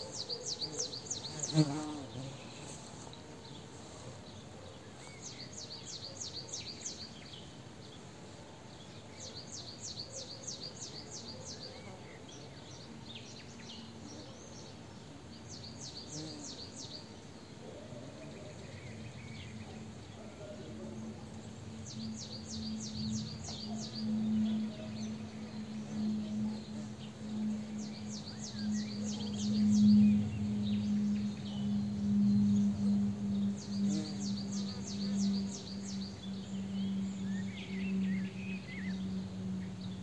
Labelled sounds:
Coal Tit (Periparus ater)
- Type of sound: song